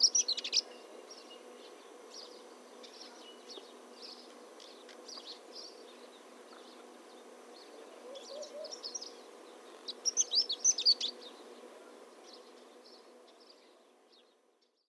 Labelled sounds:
Plain Leaf Warbler (Phylloscopus neglectus)
- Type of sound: song